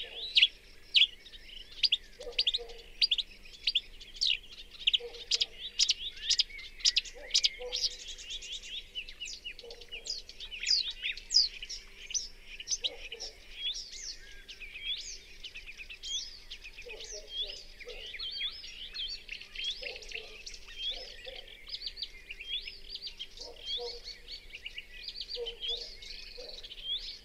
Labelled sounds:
Marsh Warbler (Acrocephalus palustris)
- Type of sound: song